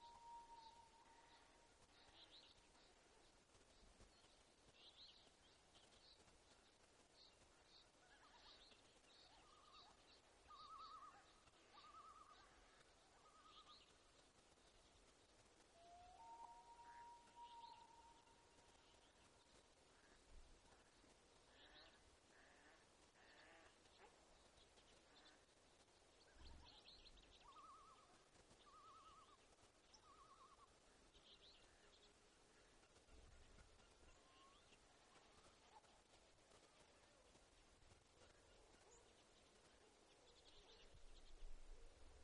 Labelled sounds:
Common Loon (Gavia immer)
- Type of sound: call